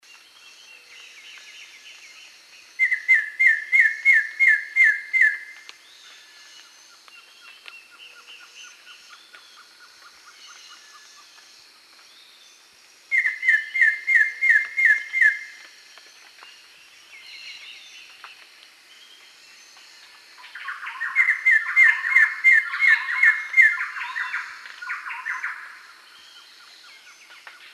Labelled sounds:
Goeldi's Antbird (Percnostola goeldii)
- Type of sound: song
- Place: Parque Estadual Chandless, Santa Rosa do Purus, Acre, Brazil
- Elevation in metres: 220
- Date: 2008-08-06 8:50
- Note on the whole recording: DCB 627-14, same individual as XC566895